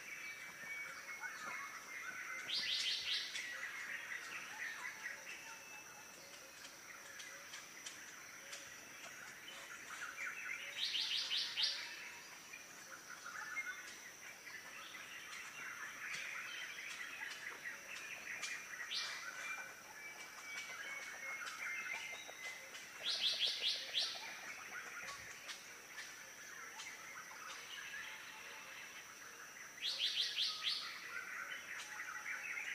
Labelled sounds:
Pink-footed Puffback (Dryoscopus angolensis)